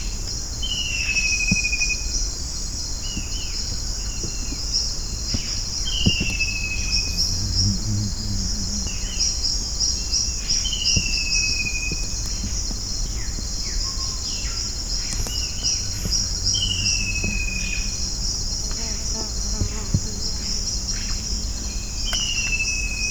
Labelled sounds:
Trilling Gnatwren (Ramphocaenus melanurus)
- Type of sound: song
- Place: Puesto Militar de Abuna, Pando, BO, Bolivia
- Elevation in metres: 150
- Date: 2005-11-07 06:35
- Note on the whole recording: track T334. Habitat: Secondary, disturbed riverine forest. Weather: Overcast. Perch height: 20m. Distance to observer: 20m. Id-ed by: Voice; not seen. Sex of main vocalizer: ?. Number vocalizing: 1